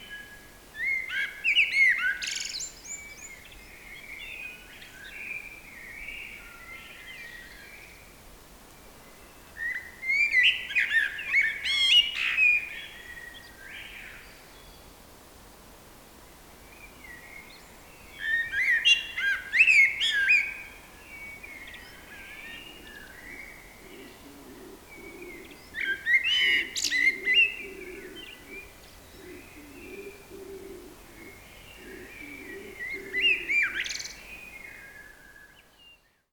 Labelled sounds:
Common Blackbird (Turdus merula)
- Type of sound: song